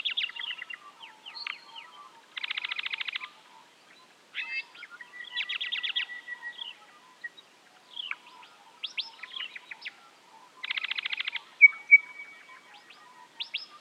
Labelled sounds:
White-fronted Honeyeater (Purnella albifrons)
- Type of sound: dawn song
- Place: White Cliffs, Central Darling Shire Council, New South Wales, Australia
- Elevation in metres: 160
- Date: 2020-08-24 06:00